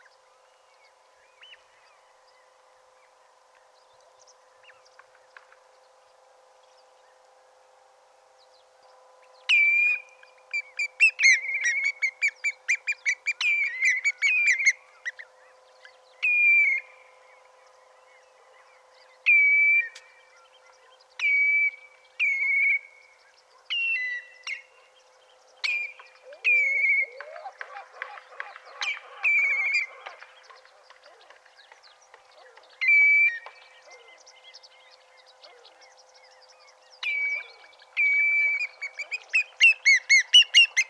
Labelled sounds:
Common Redshank (Tringa totanus)